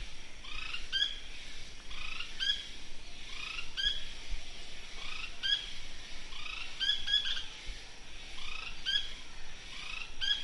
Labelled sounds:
Chestnut-throated Spinetail (Synallaxis cherriei)
- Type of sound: song